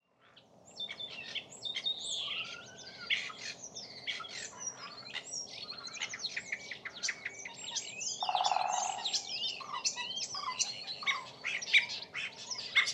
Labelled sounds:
Common Starling (Sturnus vulgaris)
- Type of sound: song
- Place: Baggböle, Umeå, Västerbottens län, Sweden
- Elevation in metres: 10
- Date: 2024-04-04 09:30